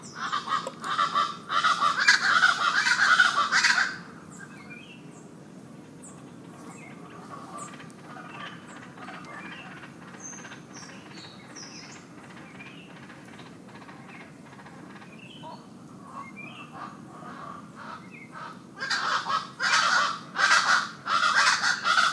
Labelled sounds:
Speckled Chachalaca (Ortalis guttata)
- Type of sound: song
- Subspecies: guttata
- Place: Waqanki Lodge, Peru
- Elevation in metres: 1000
- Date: 2022-11-12 08:00